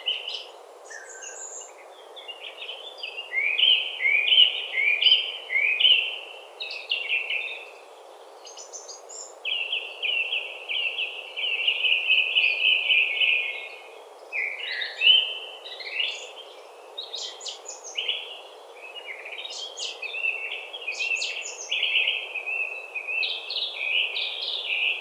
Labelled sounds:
Song Thrush (Turdus philomelos)
- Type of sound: song